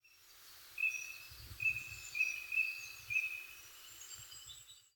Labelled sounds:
Eurasian Teal (Anas crecca)
- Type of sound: song
- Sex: male
- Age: adult
- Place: Les Pâtures, Arrondissement d'Orléans (near Chécy), Loiret, Centre-Val de Loire, France
- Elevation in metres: 100
- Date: 2024-02-26 12:30